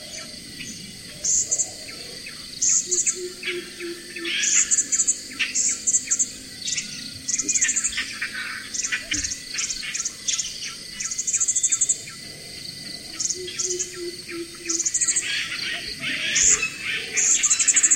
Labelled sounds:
Palawan Flowerpecker (Prionochilus plateni)
- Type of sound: call, song
- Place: Sabang, Palawan, Philippines
- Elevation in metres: 110
- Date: 2015-01-30 09:30